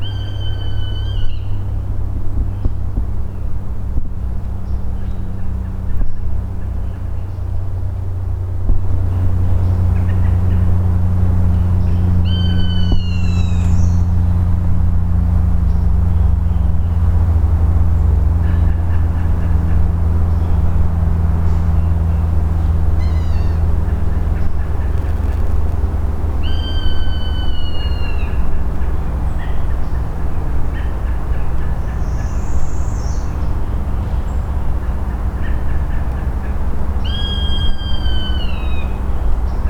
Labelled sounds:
Short-tailed Hawk (Buteo brachyurus)